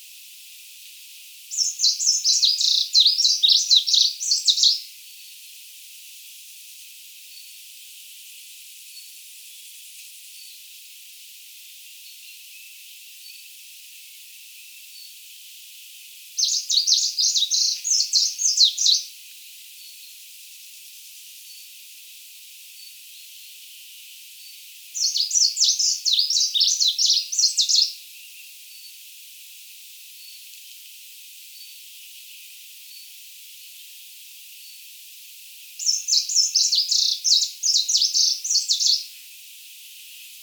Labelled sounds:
Green Warbler (Phylloscopus nitidus)
- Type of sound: song
- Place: Mtskheta-Mtianeti, Georgia
- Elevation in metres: 900
- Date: 2019-06-06 09:00